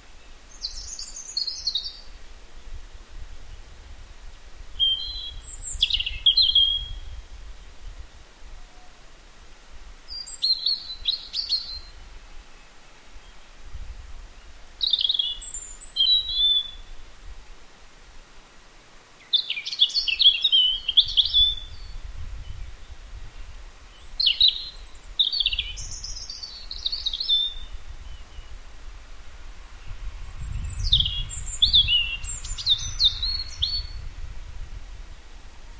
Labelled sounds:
European Robin (Erithacus rubecula)
- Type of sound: Song